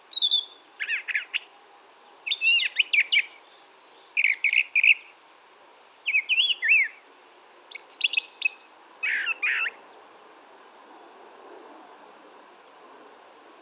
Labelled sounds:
Brown Thrasher (Toxostoma rufum)
- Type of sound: song